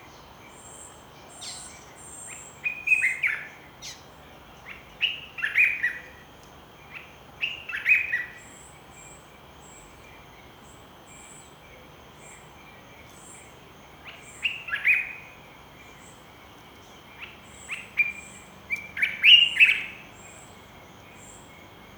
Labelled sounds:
Dark-capped Bulbul (Pycnonotus tricolor)
- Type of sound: call
- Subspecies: layardi
- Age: adult
- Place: La Lucia, Durban, KwaZulu-Natal, South Africa
- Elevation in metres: 40
- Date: 2022-12-21 18:53